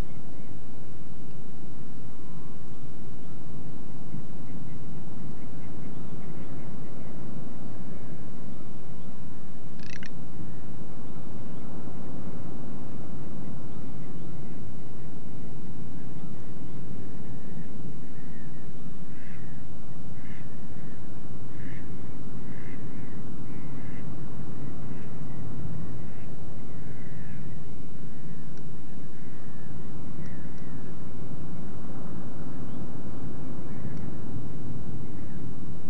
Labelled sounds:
Garganey (Spatula querquedula)
- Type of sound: nocturnal flight call